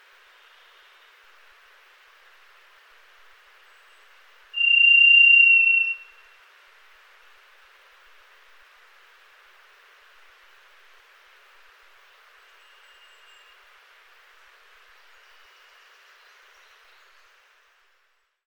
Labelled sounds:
Varied Thrush (Ixoreus naevius)
- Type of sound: song